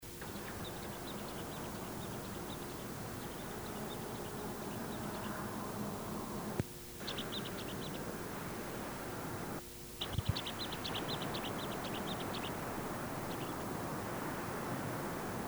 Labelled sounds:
D'Orbigny's Chat-Tyrant (Ochthoeca oenanthoides)
- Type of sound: call
- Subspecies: polionota
- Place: Pasco: near Pariamarca, Peru
- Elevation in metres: 3800
- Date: 1987-02-07
- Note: Ref. tape 1A 73-,, -77